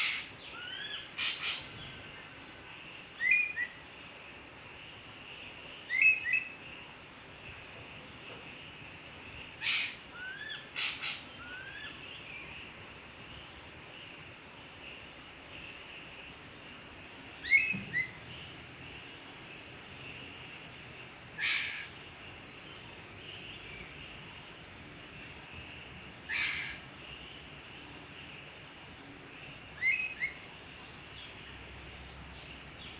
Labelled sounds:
White-bellied Drongo (Dicrurus caerulescens)